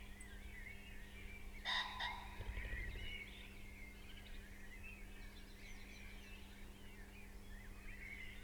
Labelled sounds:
Common Pheasant (Phasianus colchicus)
- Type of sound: call
- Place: Great Britain (near Helperthorpe), North Yorkshire, England, United Kingdom
- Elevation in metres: 80
- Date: 2019-03-25 05:00
- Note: Pheasant call ... not filtered ... lavalier mic clipped to bush ... background noise